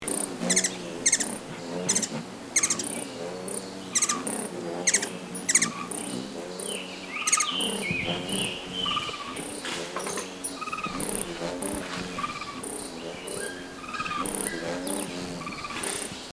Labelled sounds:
Ruby-throated Hummingbird (Archilochus colubris)
- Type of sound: calls/dive display/wing sounds
- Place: Cummington, Hampshire Co., Massachusetts, United States
- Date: 2008-06-21 14:30
- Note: calls from a female, wing sounds from a male, and dive display from a male. Most of the wing sounded, including the incessant, distant lawn-mower like sounds, are from the male dive display, as are the winnowing-like sounds